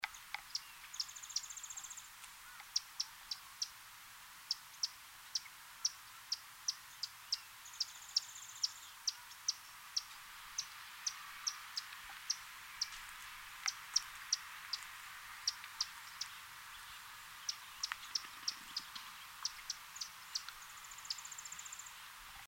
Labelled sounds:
Verdin (Auriparus flaviceps)
- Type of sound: call
- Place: Lake Patagonia, Santa Cruz County, Arizona, United States
- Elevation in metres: 1200
- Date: 2016-08-20 06:30